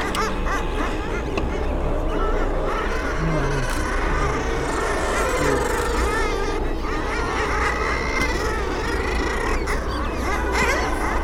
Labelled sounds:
Common Murre (Uria aalge)